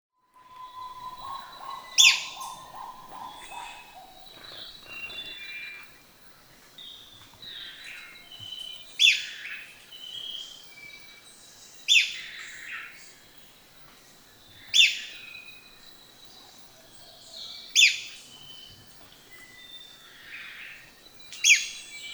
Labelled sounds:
Yellow-throated Spadebill (Platyrinchus flavigularis)
- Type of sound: call
- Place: Wildsumaco, 5km NW Guagua Sumaco, Napo, Ecuador
- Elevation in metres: 1450
- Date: 2011-03-04 7:40